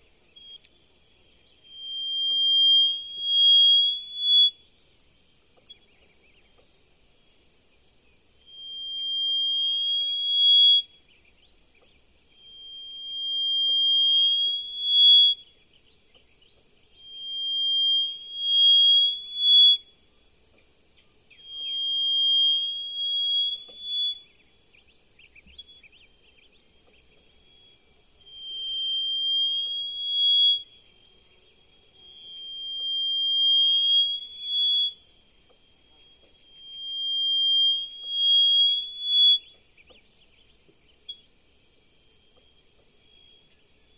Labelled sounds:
Black-and-gold Cotinga (Lipaugus ater)
- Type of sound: song